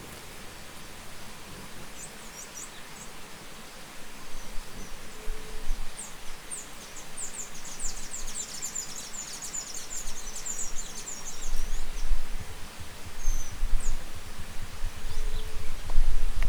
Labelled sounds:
Burnished-buff Tanager (Stilpnia cayana)
- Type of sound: song